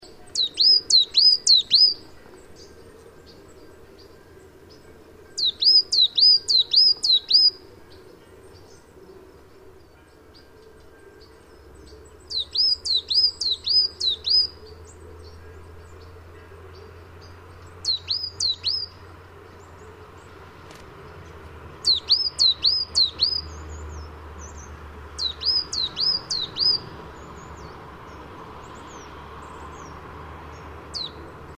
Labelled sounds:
Coal Tit (Periparus ater)
- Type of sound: song
- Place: Guils-Fontanera, La Cerdanya, Catalunya, Spain
- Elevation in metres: 1900
- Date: 2016-09-03 14:17